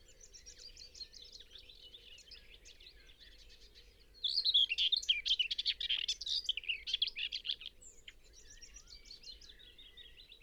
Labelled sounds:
Common Whitethroat (Curruca communis)
- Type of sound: song